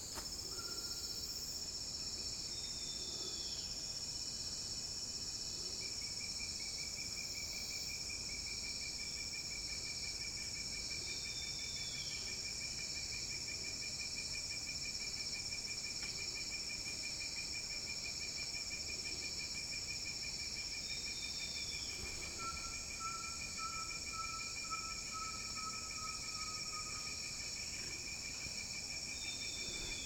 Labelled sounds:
Rusty-belted Tapaculo (Liosceles thoracicus)
- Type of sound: call